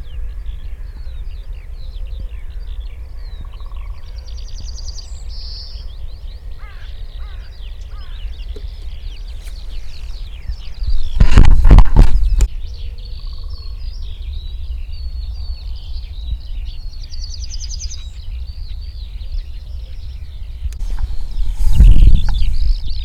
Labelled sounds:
Eurasian Skylark (Alauda arvensis)
- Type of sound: song